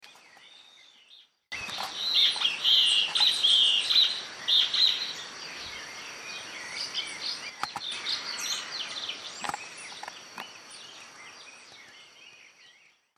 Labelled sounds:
Yellow-bellied Elaenia (Elaenia flavogaster)
- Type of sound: song
- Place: Viçosa, Minas Gerais, Brazil
- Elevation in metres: 800
- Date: 2011-10-16 09:30